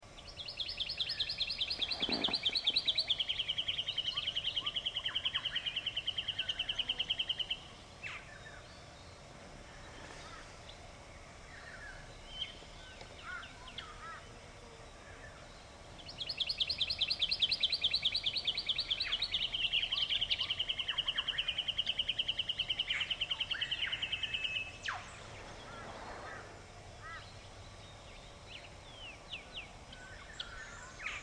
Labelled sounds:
White-winged Triller (Lalage tricolor)
- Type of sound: song
- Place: Samsonvale, Queensland, Australia
- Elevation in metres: 50
- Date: 2006-11-21 09:00
- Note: Taken from handycam video-footage